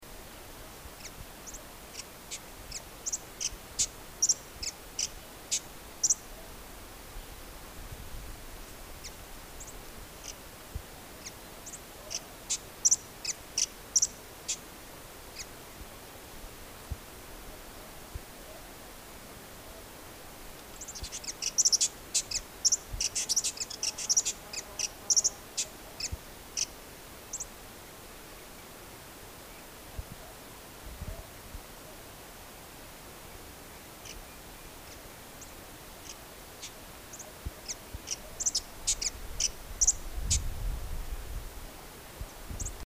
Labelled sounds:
Hyacinth Visorbearer (Augastes scutatus)
- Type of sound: song
- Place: Caraça Sanctuary Private Reserve, Catas Altas, Minas Gerais, Brazil
- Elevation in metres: 1300
- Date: 2015-08-08 09:00